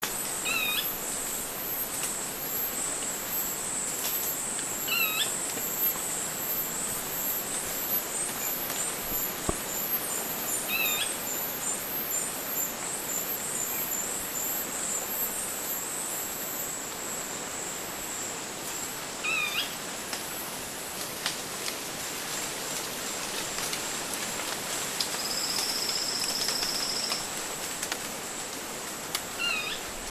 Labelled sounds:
Brownish Twistwing (Cnipodectes subbrunneus)
- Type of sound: song
- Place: Gueppi NP just upriver from Pto Leguizamo, Maynas Province, Loreto, Peru
- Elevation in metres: 200
- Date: 2015-02-05 10:30